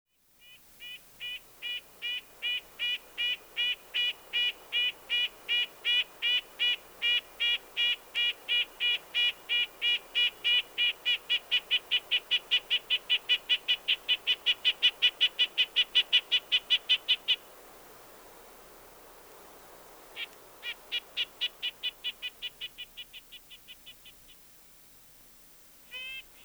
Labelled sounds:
Red-breasted Nuthatch (Sitta canadensis)
- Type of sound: call, slow song, song
- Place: Tyaughton Lake, British Columbia, Canada
- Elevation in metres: 1000
- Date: 1992-05-11 07:00
- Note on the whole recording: Stereo recording two Sennheiser directional mic. Analog cassette deck